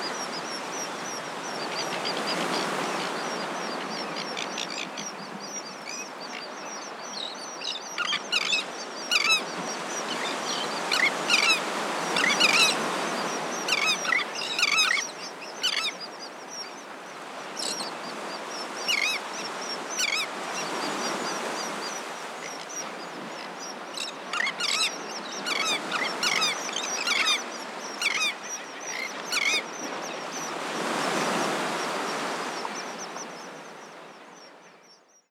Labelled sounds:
Elegant Tern (Thalasseus elegans)
- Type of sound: call